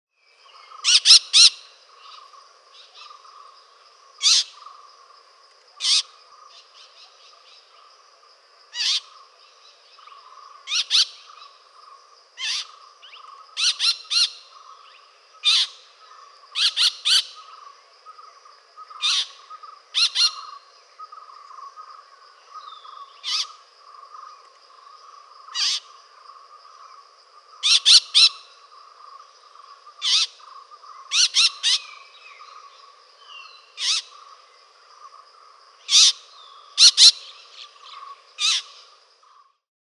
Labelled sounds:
Blue-winged Parakeet (Psittacula columboides)
- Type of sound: call
- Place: Thekkady--Bamboo Grooves, Kumily Thekkady Road, Idukki County, Kerala, India
- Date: 2017-04-12 17:00